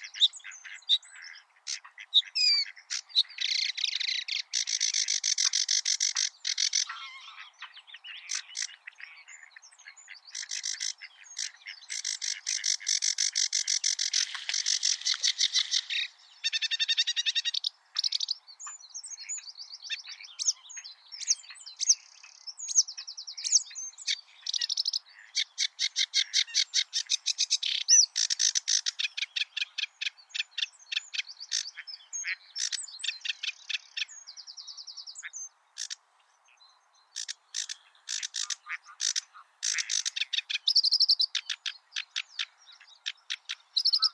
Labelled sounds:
Sedge Warbler (Acrocephalus schoenobaenus)
- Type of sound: song